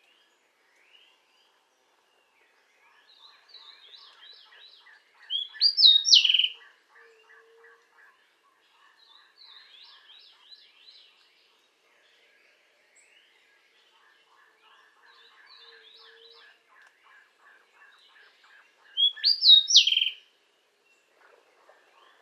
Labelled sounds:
Happy Wren (Pheugopedius felix)
- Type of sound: song